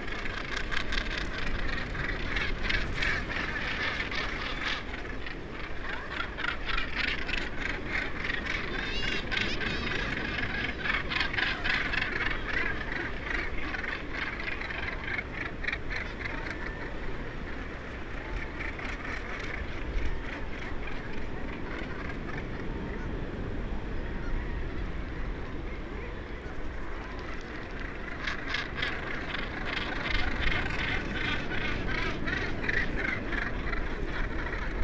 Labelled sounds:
Northern Gannet (Morus bassanus)